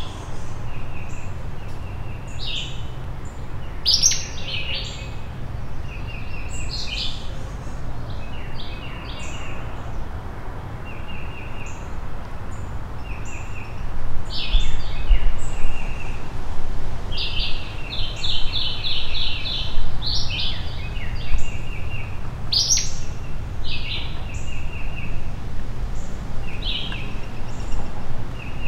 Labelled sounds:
Acadian Flycatcher (Empidonax virescens)
- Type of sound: song